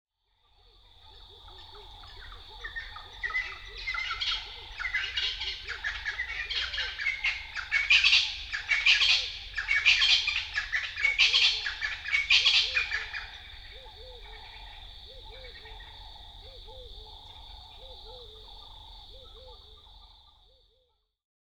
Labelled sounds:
Natal Spurfowl (Pternistis natalensis)
- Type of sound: song
- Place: Limpopo River, Botswana
- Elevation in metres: 550
- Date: 2023-09-06 07:00